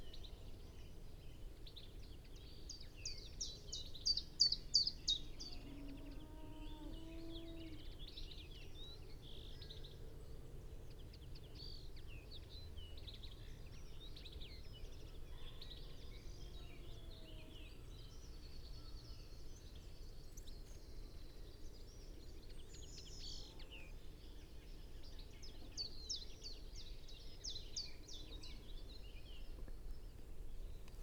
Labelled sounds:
Common Chiffchaff (Phylloscopus collybita)
- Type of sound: song
- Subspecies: collybita
- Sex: male
- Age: adult
- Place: Ryedale District (near East Lutton), North Yorkshire, England, United Kingdom
- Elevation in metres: 100
- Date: 2022-04-21 07:45